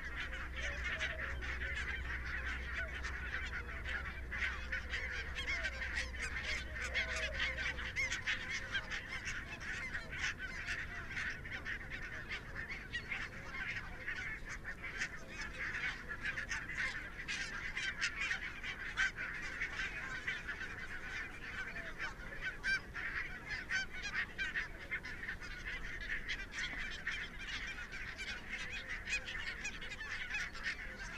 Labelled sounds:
Barnacle Goose (Branta leucopsis)